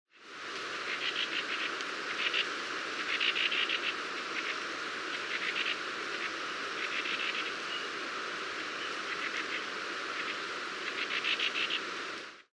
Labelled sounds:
Cape Batis (Batis capensis)
- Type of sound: call
- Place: Magoebaskloof, Tzaneen, Limpopo, South Africa
- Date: 2013-02-05 12:00